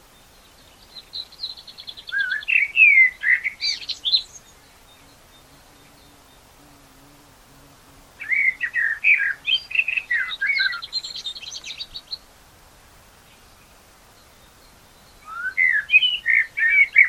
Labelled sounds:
Common Blackbird (Turdus merula)
- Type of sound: song